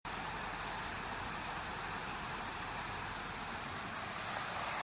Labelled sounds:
Western Yellow Wagtail (Motacilla flava)
- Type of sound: call
- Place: Donões, Montalegre, Vila Real, Portugal
- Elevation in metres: 950
- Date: 2019-06-15 09:32
- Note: River sound